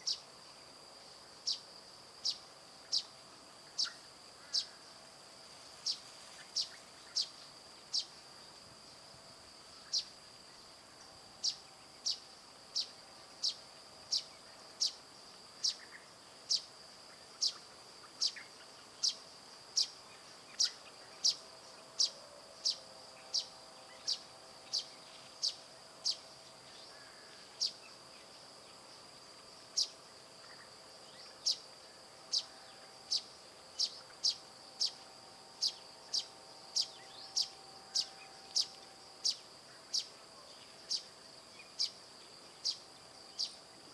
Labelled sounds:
Baya Weaver (Ploceus philippinus)
- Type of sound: call